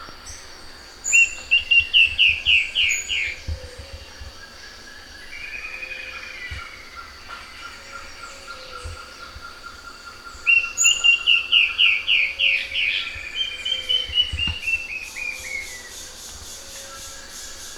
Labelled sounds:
Imeri Warbling Antbird (Hypocnemis flavescens)
- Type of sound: song
- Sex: male
- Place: Caracaraí, Roraima, Brazil
- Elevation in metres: 100
- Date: 2016-01-19 07:00